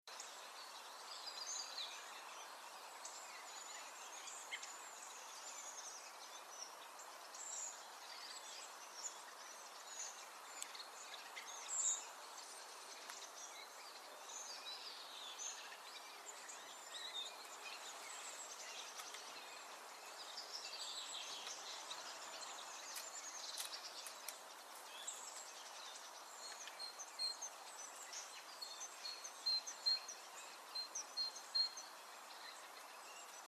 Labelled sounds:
Redwing (Turdus iliacus)
- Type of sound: song, song in flock
- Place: Olpe (near Attendorn), Arnsberg, Nordrhein-Westfalen, Germany
- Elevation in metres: 280
- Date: 2019-02-18 07:58